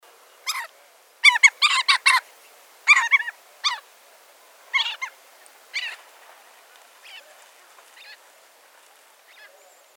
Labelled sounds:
Crab-plover (Dromas ardeola)
- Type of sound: flight call
- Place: Makkah Province, Saudi Arabia
- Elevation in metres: 0
- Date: 2014-01-19 09:00
- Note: Adult flying by